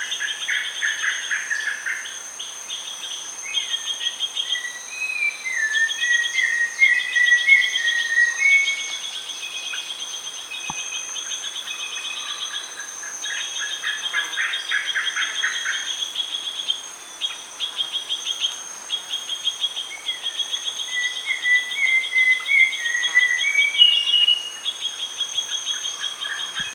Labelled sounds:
Kemp's Longbill (Macrosphenus kempi)
- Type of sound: song